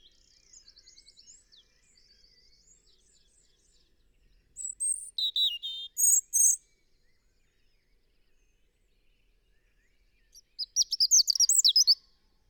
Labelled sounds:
European Robin (Erithacus rubecula)
- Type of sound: song